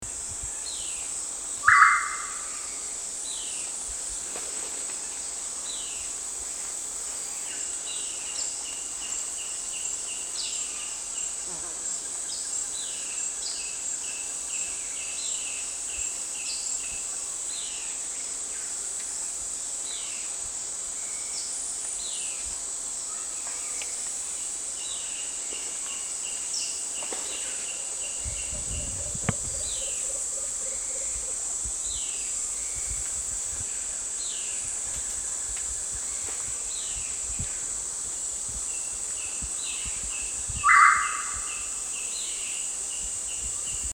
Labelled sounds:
Black-capped Tinamou (Crypturellus atrocapillus)
- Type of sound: song
- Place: Ramal do Noca, Rio Branco, Acre, Brazil
- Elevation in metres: 200
- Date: 2018-08-08 08:00